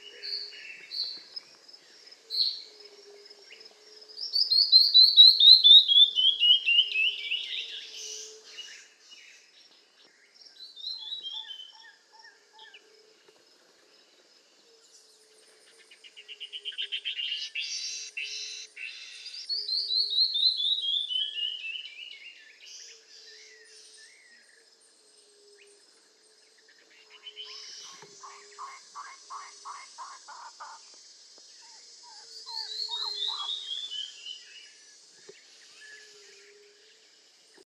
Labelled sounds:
Canyon Wren (Catherpes mexicanus)